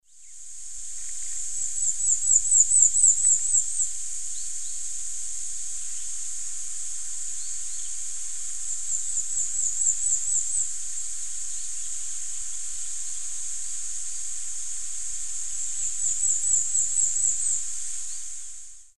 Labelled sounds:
Brown-capped Whitestart (Myioborus brunniceps)
- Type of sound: song
- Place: Villa General Belgrano, Cordoba, Argentina
- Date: 2001-10-29